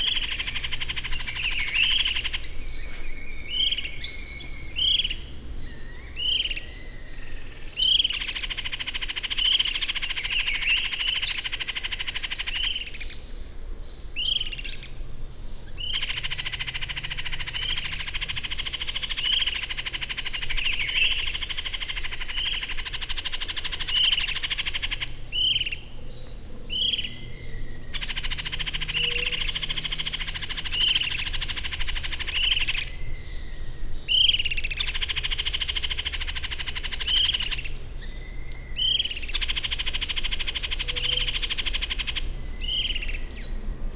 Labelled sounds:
Red-crowned Woodpecker (Melanerpes rubricapillus)
- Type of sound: call